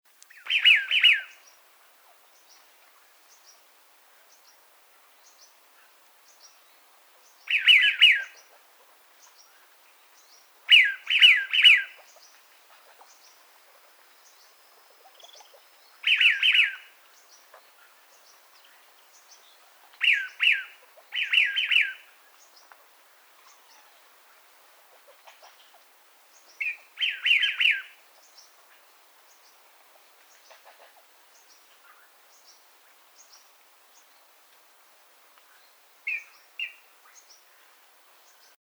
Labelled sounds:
Yungas Manakin (Chiroxiphia boliviana)
- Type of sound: call
- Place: Miguelito Pipeline Rd., Cochabamba dept., Bolivia
- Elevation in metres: 1700
- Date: 2007-07-09 10:00
- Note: Natural vocalizations from two birds (an adult male and a first-year male) sitting about 10m up in humid subtropical forest. They had just completed doing a 'display vocalization' just before I started recording (drat!), but I didn't see the display. Wing whirr audible at about 15 sec